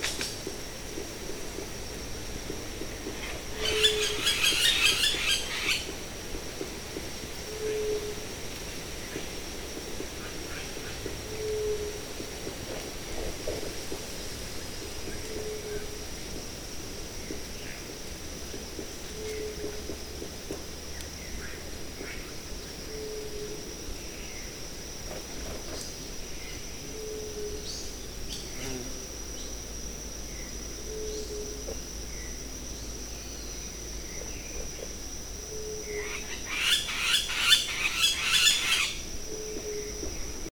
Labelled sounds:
Yellow-fronted Woodpecker (Melanerpes flavifrons)
- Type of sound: duet